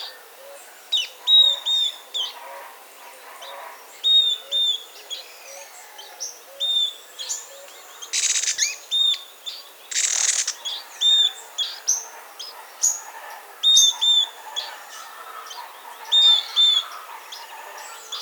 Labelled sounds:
Southern Beardless Tyrannulet (Camptostoma obsoletum)
- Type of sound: call
- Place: Mana Dulce, Cundinamarca, Colombia
- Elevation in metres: 380
- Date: 2020-05-10 16:30